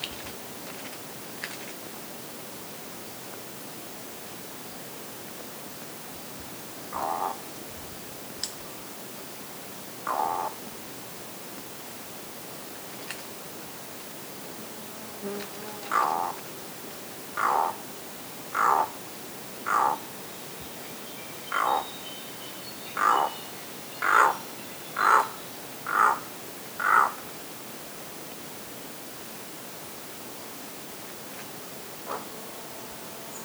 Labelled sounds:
Wagler's Toucanet (Aulacorhynchus wagleri)
- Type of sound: call